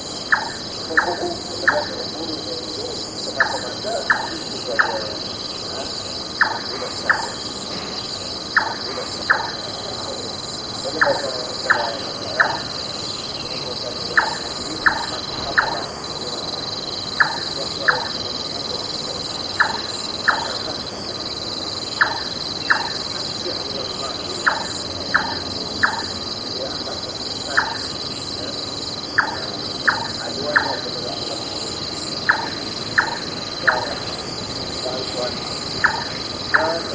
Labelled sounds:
Large-tailed Nightjar (Caprimulgus macrurus)
- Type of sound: call
- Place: Meru Valley, Ipoh, Kinta, Perak, Malaysia
- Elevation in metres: 80
- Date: 2013-08-30 06:00